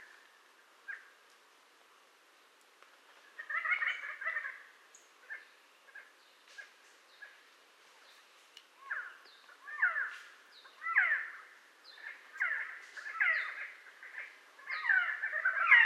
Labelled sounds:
Resplendent Quetzal (Pharomachrus mocinno)
- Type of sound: call